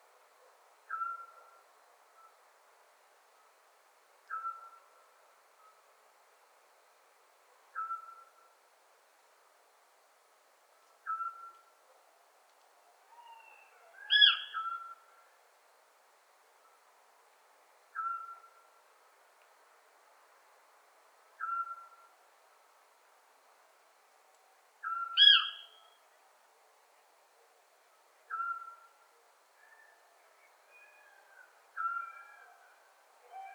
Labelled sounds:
Eurasian Scops Owl (Otus scops)
- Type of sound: call, song
- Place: Vinon-sur-Verdon, Var, Provence-Alpes-Côte d'Azur, France
- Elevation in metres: 75
- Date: 2020-04-25 21:30